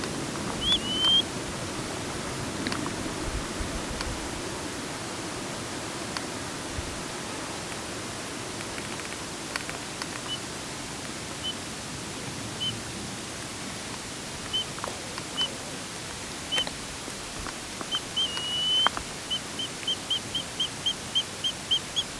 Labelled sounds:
Double-banded Courser (Rhinoptilus africanus)
- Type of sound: call
- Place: Cradock, Stormberg District, Eastern Cape, South Africa
- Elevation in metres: 1000
- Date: 2015-08-01 13:30
- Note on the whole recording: Soft contact calls given by a single adult in response to playback. Playback was used to lure the bird closer for photographic purposes